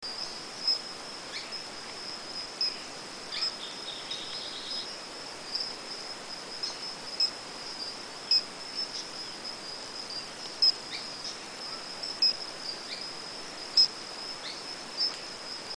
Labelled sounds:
Kaempfer's Tody-Tyrant (Hemitriccus kaempferi)
- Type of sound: call
- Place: Leiteiro, Navegantes, Santa Catarina, Brazil
- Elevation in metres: 75
- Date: 2009-09-15